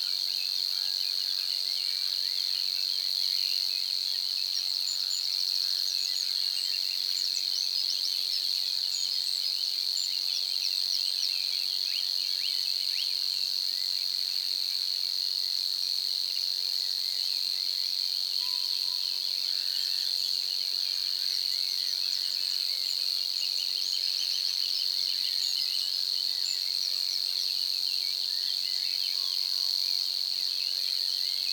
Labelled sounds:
Savi's Warbler (Locustella luscinioides)